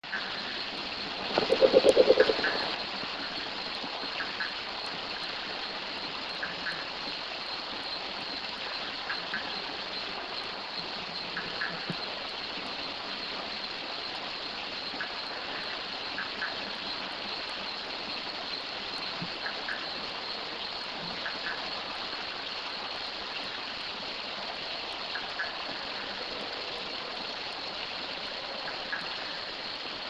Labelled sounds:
Tawny-browed Owl (Pulsatrix koeniswaldiana)
- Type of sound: song
- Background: Hypsiboas bischof (frog)
- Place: Fazenda Castanheiras (APA -Bororé - Colonia) São Paulo, SP, Brazil
- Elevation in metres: 760
- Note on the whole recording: In response of playback